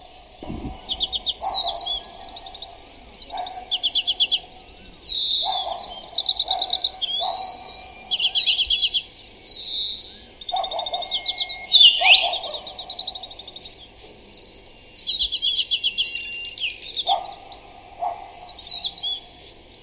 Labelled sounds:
Grey-capped Greenfinch (Chloris sinica)
- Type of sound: call
- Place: Longcanggou, Yingjing, Sichuan, China
- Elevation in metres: 1800
- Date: 2015-06-12 07:30